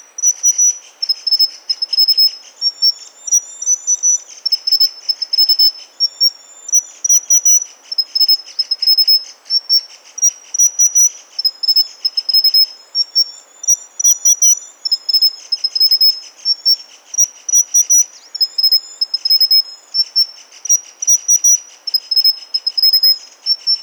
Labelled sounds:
Spotted Elachura (Elachura formosa)
- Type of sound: song
- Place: Lama Camp, India
- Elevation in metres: 2200
- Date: 2017-03-03 06:00
- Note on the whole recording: In undergrowth along road on north slope, 1 km below the camp. XC649075